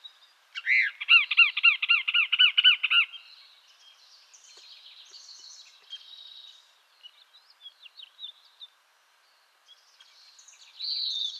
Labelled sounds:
Cassin's Kingbird (Tyrannus vociferans)
- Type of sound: call